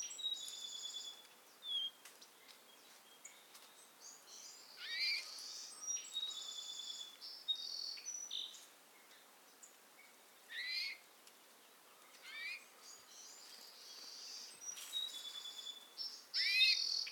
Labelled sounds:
Hermit Thrush (Catharus guttatus)